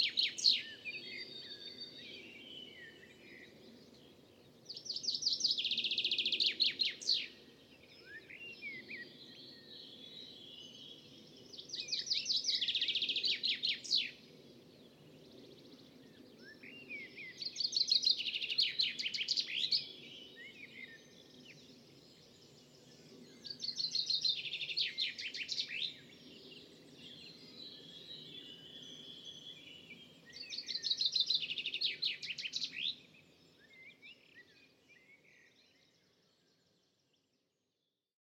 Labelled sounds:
Common Chaffinch (Fringilla coelebs)
- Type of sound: song